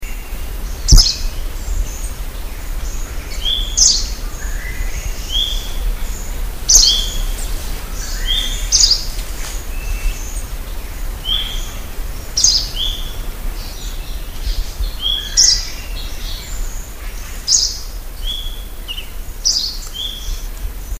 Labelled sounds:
Two-barred Warbler (Phylloscopus plumbeitarsus)
- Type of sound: call
- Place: Cambodia Mondulkiri, Cambodia
- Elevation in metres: 150